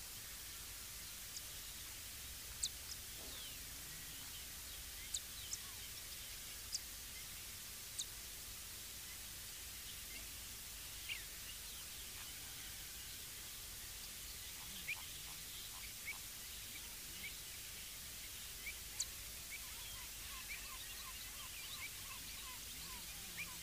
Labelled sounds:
Zitting Cisticola (Cisticola juncidis)
- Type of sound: call